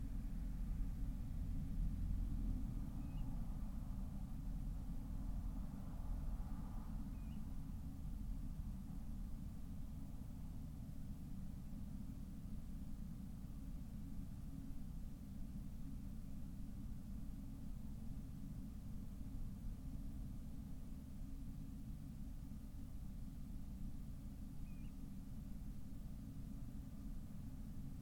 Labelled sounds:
Common Ringed Plover (Charadrius hiaticula)
- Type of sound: call, nocturnal flight call
- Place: Great Britain (near Stirling), Stirling, Scotland, United Kingdom
- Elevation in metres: 10
- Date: 2020-09-06 04:00